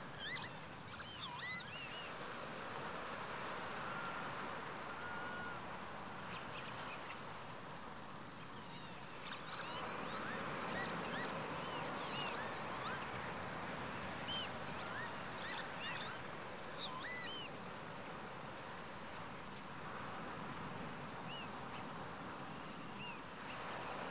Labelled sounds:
Northern Lapwing (Vanellus vanellus)
- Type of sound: nocturnal flight call